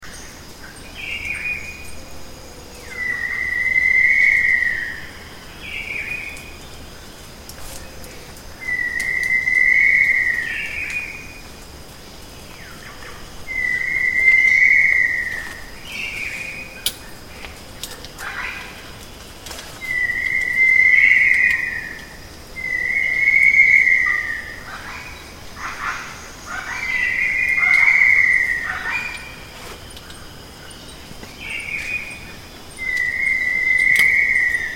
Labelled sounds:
Little Tinamou (Crypturellus soui)
- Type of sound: song
- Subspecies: albigularis
- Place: Paragominas, PA, Brazil, Bacia 274
- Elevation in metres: 274
- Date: 2010-10-20 06:00